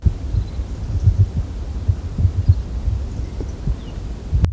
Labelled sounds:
Snow Bunting (Plectrophenax nivalis)
- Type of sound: flight call
- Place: Turøy, Øygarden, Vestland, Norway
- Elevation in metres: 20
- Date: 2021-10-10 12:30